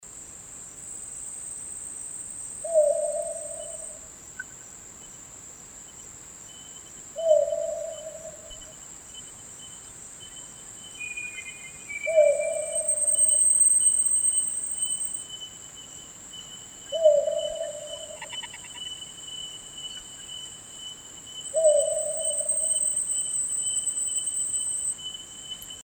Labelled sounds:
Rufous-winged Ground Cuckoo (Neomorphus rufipennis)
- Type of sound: song
- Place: Iwokrama River Lodge, Guyana
- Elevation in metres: 70
- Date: 2019-11-07 16:00